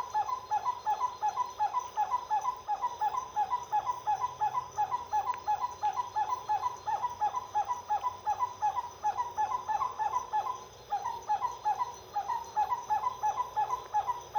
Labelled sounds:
Spot-winged Wood Quail (Odontophorus capueira)